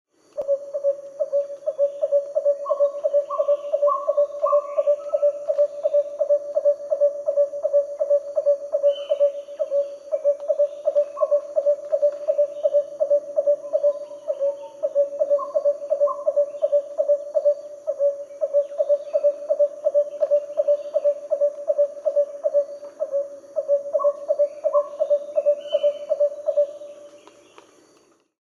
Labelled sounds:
Golden-whiskered Barbet (Psilopogon chrysopogon)
- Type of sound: song
- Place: Blau trail. Taman Negara, Pahang, Malaysia
- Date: 2014-06-02 09:00